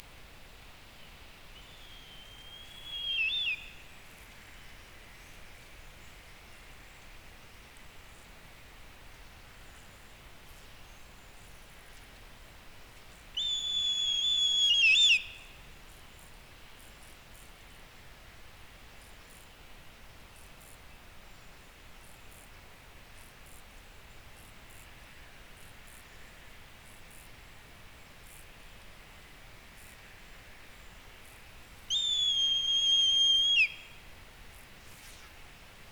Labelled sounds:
Red Kite (Milvus milvus)
- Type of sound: call
- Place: Yoesden, Bledlow Ridge, Buckinghamshire, England, United Kingdom
- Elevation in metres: 180
- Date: 2020-07-16 14:09
- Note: Flying over a clearing in a small nature reserve. Recorded with an Olympus LS-12 and a Sennheiser ME66 handheld on a warm and sunny but breezy day. Heavily edited below 1500 Hz to remove background noise from aircraft. This is a noisy area, and in the brief moments when there are no audible aircraft there are various items of garden machinery being run. As there was a little breeze blowing there is some high frequency noise from the leaves in the trees still audible